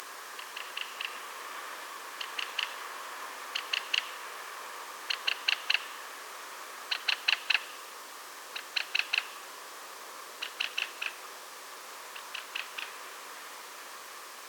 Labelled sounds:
Common Moorhen (Gallinula chloropus)
- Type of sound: nocturnal flight call
- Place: Premià de Mar, Spain
- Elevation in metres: 0
- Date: 2022-04-25 04:00